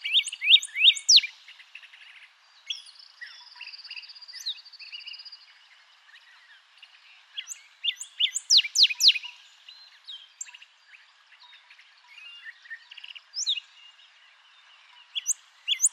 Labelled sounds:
Northern Cardinal (Cardinalis cardinalis)
- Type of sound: song